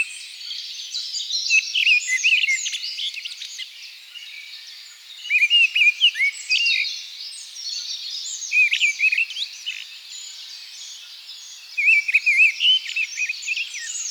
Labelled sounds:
Mistle Thrush (Turdus viscivorus)
- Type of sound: song